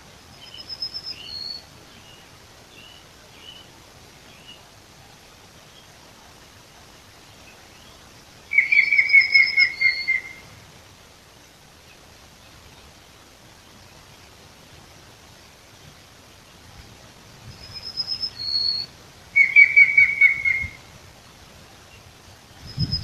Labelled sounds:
Grey-headed Woodpecker (Picus canus)